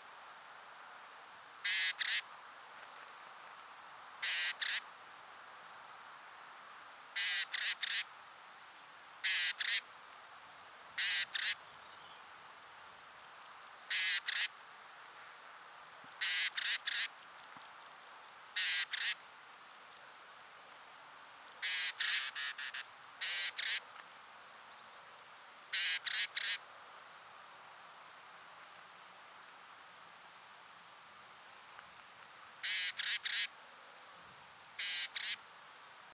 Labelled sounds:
Grey-backed Cisticola (Cisticola subruficapilla)
- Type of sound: call